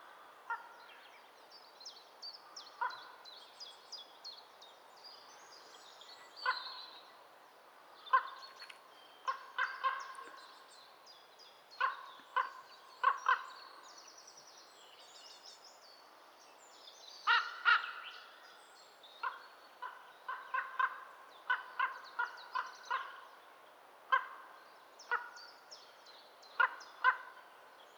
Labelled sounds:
Northern Raven (Corvus corax)
- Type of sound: alarm call